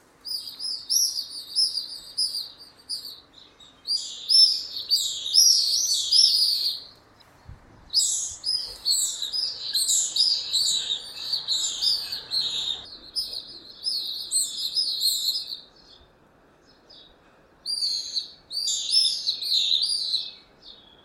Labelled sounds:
Common Swift (Apus apus)
- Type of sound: flight call
- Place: Vila Praia de Âncora, Caminha, Viana do Castelo, Portugal
- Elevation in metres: 20
- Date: 2023-05-06 20:16